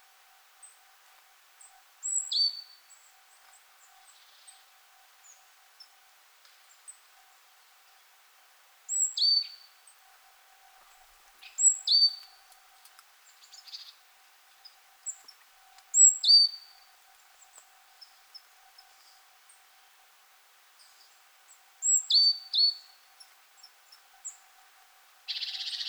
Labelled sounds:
Great Tit (Parus major)